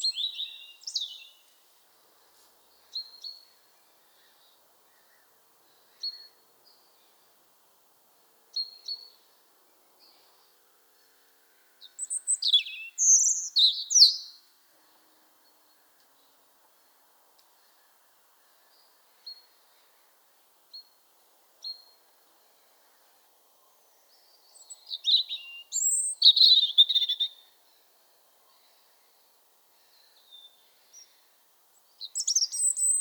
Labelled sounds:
European Robin (Erithacus rubecula)
- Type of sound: song